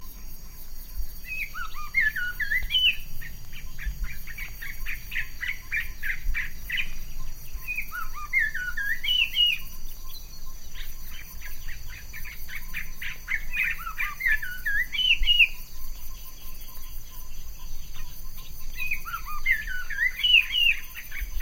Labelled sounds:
Rwenzori Hill Babbler (Sylvia atriceps)
- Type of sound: Song
- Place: Kahuzi-Biega National Park, Mount Bugulumiza, Congo (Democratic Republic)
- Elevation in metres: 2350
- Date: 2012-04-19
- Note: Response to playback. Seen